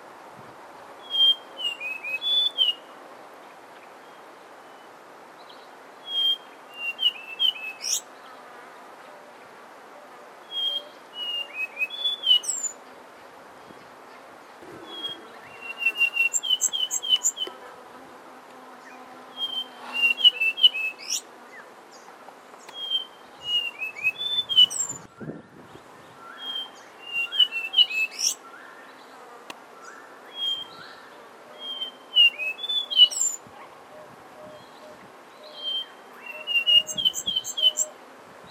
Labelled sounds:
Brown Scrub Robin (Cercotrichas signata)
- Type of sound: song